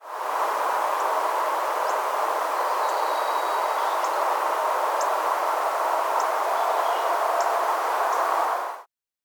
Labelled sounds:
Hawfinch (Coccothraustes coccothraustes)
- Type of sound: nocturnal flight call
- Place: Stockholm, Stockholm Municipality, Stockholms län, Sweden
- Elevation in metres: 40
- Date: 2020-05-13 02:30
- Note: NocMig flyover